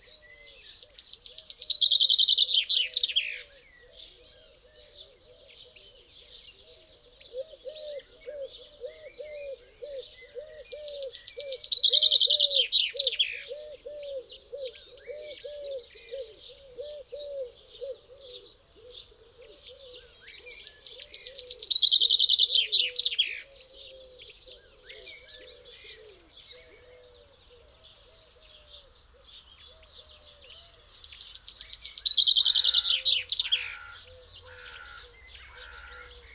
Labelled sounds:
Common Chaffinch (Fringilla coelebs)
- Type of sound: song